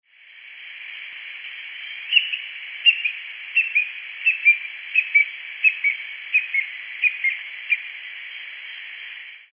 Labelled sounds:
Great Rufous Woodcreeper (Xiphocolaptes major)
- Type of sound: song
- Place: Acambuco, Tartagal, Salta, Argentina
- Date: 2005-02-10